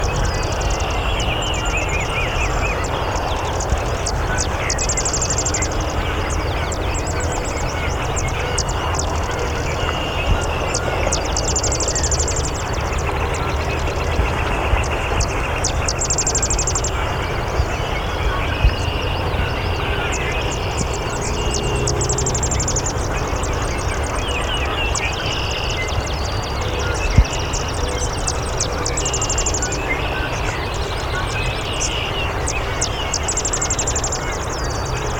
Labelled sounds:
Sedge Wren (Cistothorus stellaris)
- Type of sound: song
- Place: Michigan, Metro Beach Metropark, United States
- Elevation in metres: 175
- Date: 1994-05-15